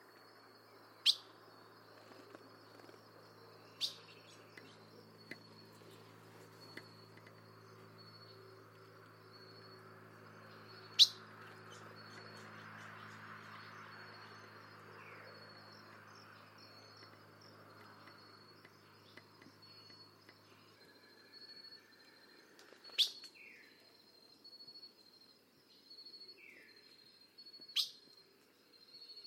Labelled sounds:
Ultramarine Grosbeak (Cyanoloxia brissonii)
- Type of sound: call
- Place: Crato, Ceará, Brazil
- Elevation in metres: 950
- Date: 2017-03-04 06:00